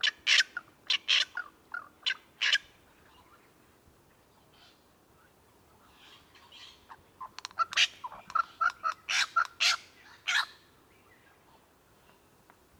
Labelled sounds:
Little Wattlebird (Anthochaera chrysoptera)